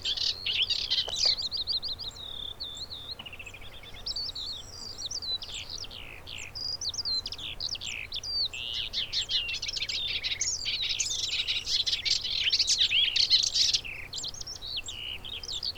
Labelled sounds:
Melodious Warbler (Hippolais polyglotta)
- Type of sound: song